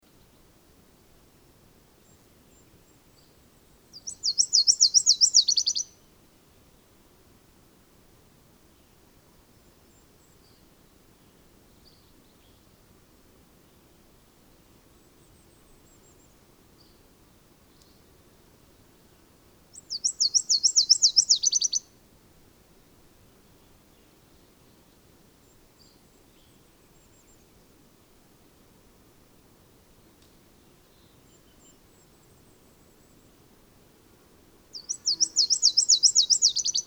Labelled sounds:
Nashville Warbler (Leiothlypis ruficapilla)
- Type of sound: song
- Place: Eldorado National Forest (near Pioneer), Amador County, California, United States
- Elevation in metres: 1400
- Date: 2014-05-28 09:48